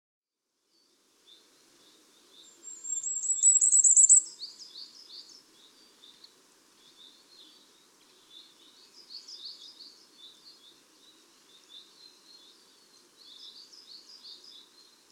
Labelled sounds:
Common Firecrest (Regulus ignicapilla)
- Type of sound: song
- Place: Le Dévoluy, Hautes-Alpes, Provence-Alpes-Côte d'Azur, France
- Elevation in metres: 1000
- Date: 2011-05-17